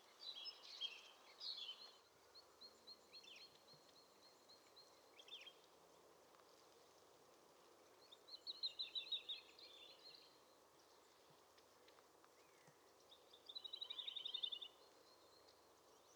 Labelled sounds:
Woodlark (Lullula arborea)